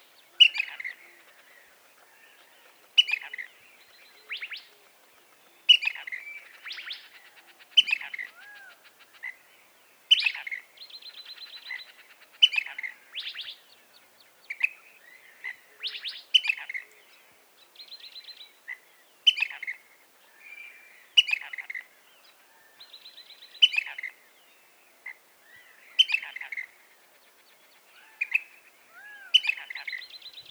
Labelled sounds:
Ash-throated Flycatcher (Myiarchus cinerascens)
- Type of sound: dawn song